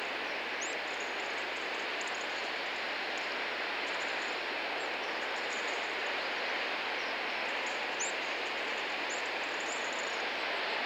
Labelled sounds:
European Rock Pipit (Anthus petrosus)
- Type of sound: flight call
- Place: Île-de-Sein, Finistère, Bretagne, France
- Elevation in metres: 0
- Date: 2019-10-06 09:00